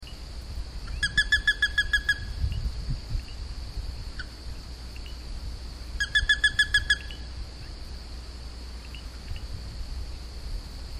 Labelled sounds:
Plumbeous Ibis (Theristicus caerulescens)
- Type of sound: call
- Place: Brazil Banhado do Maçarico, Rio Grande, Rio Grande do Sul, Brazil
- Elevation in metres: 9
- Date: 2012-05-01 18:00